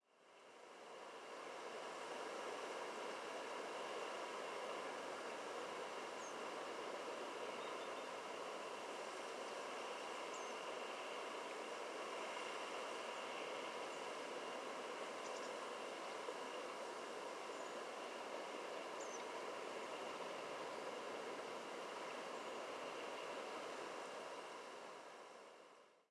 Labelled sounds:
Red-throated Pipit (Anthus cervinus)
- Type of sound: call, flight call
- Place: Landsort, Nynäshamn Municipality, Stockholms län, Sweden
- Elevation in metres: 10
- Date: 2023-09-04 07:30
- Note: Calls from passage migrant